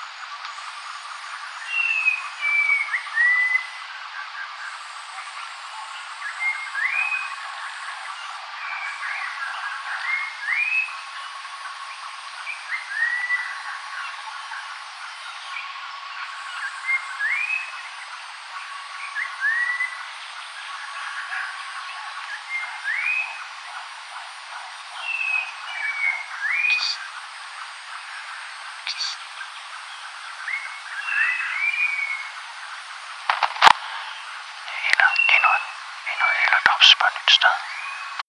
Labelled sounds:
Tanzanian Illadopsis (Illadopsis distans)
- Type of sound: song